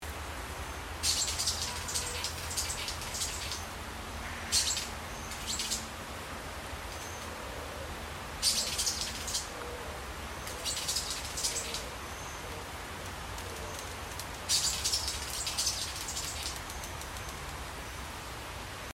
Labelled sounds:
Red-tailed Comet (Sappho sparganurus)
- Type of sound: call
- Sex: male
- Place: Parque General San Martin, Mendoza, Capital, Mendoza, Argentina
- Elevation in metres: 800
- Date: 2019-03-18 11:00
- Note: about 25ft away in woodland within park